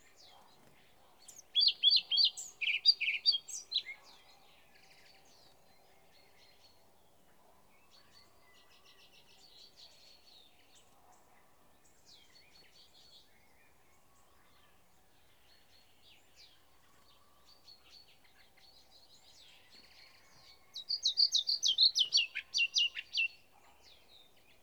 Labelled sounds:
European Pied Flycatcher (Ficedula hypoleuca)
- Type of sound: song